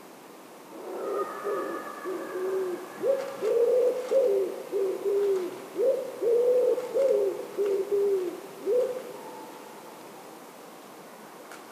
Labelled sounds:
Common Wood Pigeon (Columba palumbus)
- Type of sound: song